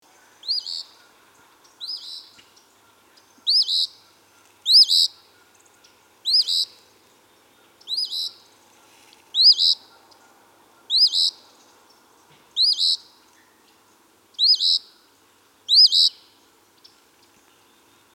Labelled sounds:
Eastern Phoebe (Sayornis phoebe)
- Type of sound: song
- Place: Lake Bemidji State Park, Beltrami, Minnesota, United States
- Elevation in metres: 420
- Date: 2013-05-06 6:24